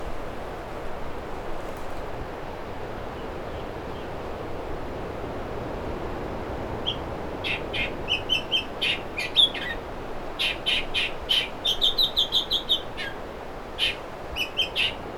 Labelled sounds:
Cook Reed Warbler (Acrocephalus kerearako)
- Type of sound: song
- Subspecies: kerearako
- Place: Gravel Quarry, Mangaia, Puna Tavaenga, Cook Islands, New Zealand
- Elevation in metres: 20
- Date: 2017-03-13 09:00